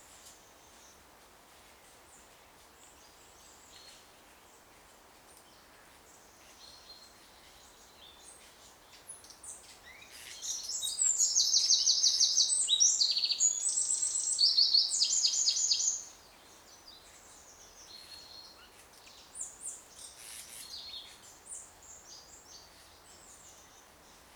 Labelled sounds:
Eurasian Wren (Troglodytes troglodytes)
- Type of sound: song